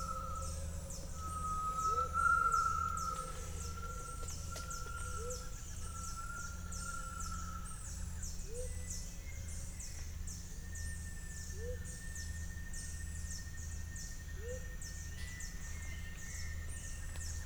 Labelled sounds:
Great Tinamou (Tinamus major)
- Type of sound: song